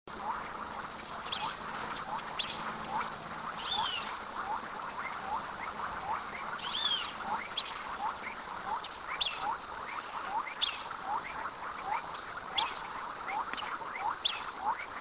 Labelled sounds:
Black-bellied Whistling Duck (Dendrocygna autumnalis)
- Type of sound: song
- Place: desierto de la Tatacoa_Huila, Colombia
- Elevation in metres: 400
- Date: 2011-05-12 08:00